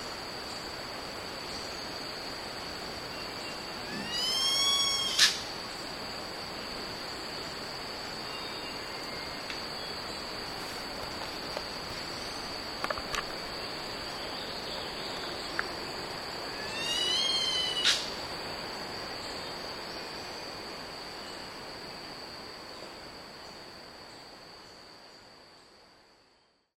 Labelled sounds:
Strong-billed Woodcreeper (Xiphocolaptes promeropirhynchus)
- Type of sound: call